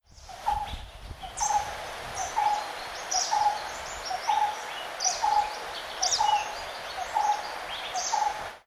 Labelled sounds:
Brown-headed Barbet (Psilopogon zeylanicus)
- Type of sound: call
- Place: Chinnar; Idukki, Kerala, India
- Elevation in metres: 500
- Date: 2015-09-20 08:00